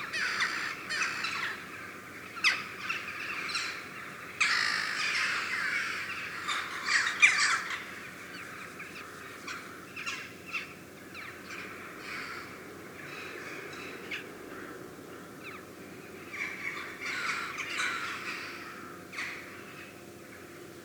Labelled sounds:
Western Jackdaw (Coloeus monedula)
- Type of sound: flight call